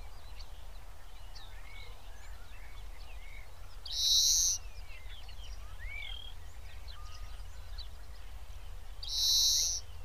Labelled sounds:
European Greenfinch (Chloris chloris)